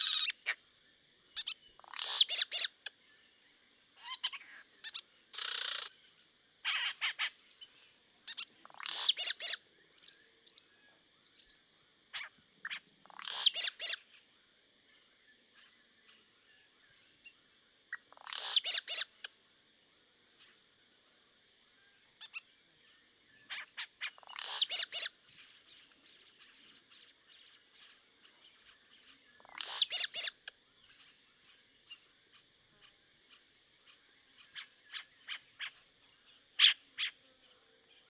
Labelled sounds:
Yellow-rumped Cacique (Cacicus cela)